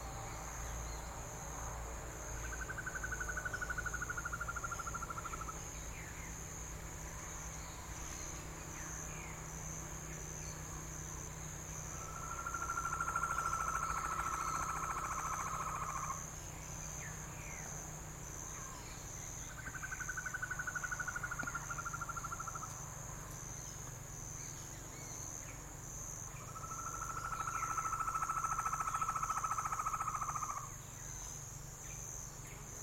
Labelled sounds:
Masked Antpitta (Hylopezus auricularis)
- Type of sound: song